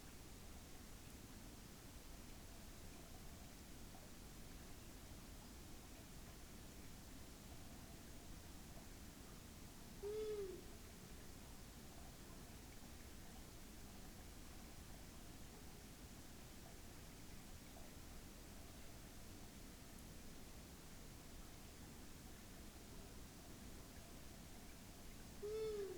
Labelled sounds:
Long-eared Owl (Asio otus)